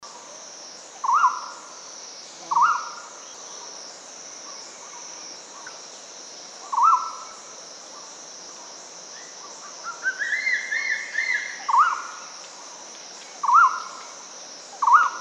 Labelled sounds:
Necklaced Barbet (Psilopogon auricularis)
- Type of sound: song
- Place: east of Ho Tuyen Lam Lake, Dalat Plateau, Lam Ha District, Lâm Đồng, Vietnam
- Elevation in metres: 1500
- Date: 2014-03-04 10:30